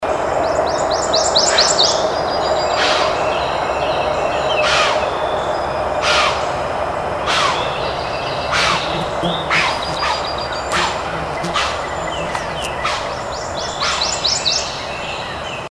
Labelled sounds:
Prothonotary Warbler (Protonotaria citrea)
- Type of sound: song
- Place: Cove Lake State Park, Caryville, Tenessee, United States
- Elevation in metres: 400
- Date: 2012-05-16
- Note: A White-tailed Deer is 'caughing' an alarm from where I spooked it from the edge of the flooded forst in tall grass